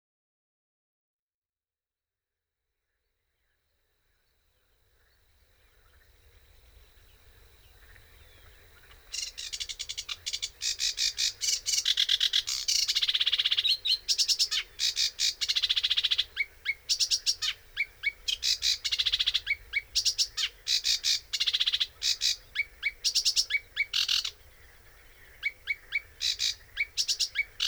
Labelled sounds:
Sedge Warbler (Acrocephalus schoenobaenus)
- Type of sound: song
- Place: Csorna, Csornai, Gyor-Moson-Sopron, Hungary
- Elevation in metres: 110
- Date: 2018-05-26 02:00